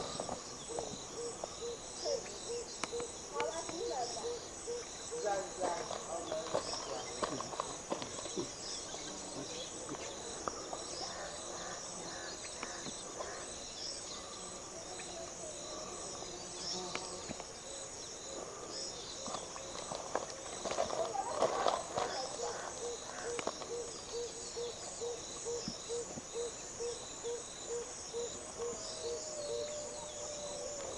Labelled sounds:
Hairy-breasted Barbet (Tricholaema hirsuta)
- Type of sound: call
- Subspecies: hirsuta
- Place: Antwikwaa, Ghana
- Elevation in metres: 150
- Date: 2018-03-22 08:30
- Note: Two calls